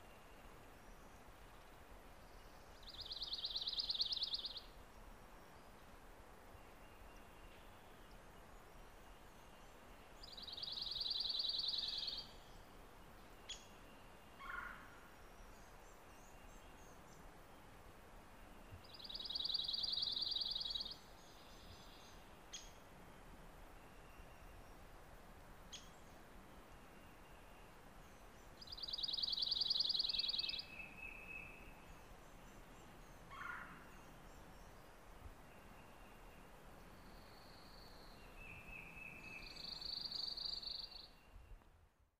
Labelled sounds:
Pine Warbler (Setophaga pinus)
- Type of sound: song